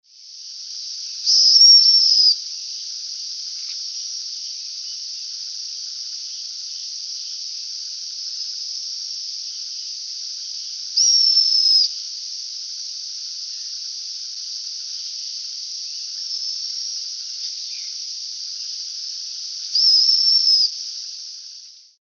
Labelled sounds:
Patagonian Tyrant (Colorhamphus parvirostris)
- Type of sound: song
- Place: PN Lanin-Lago Quillen, Neuquen, Argentina
- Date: 2004-01-31